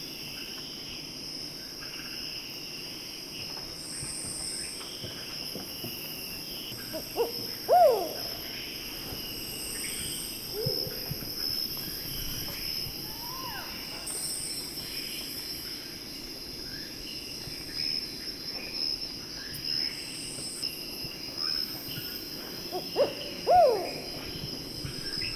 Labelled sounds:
Black-banded Owl (Strix huhula)
- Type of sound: song